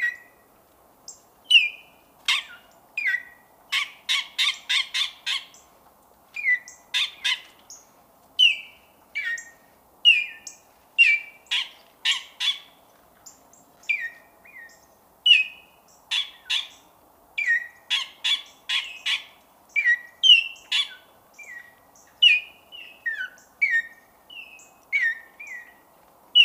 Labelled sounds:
Altamira Oriole (Icterus gularis)
- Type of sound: call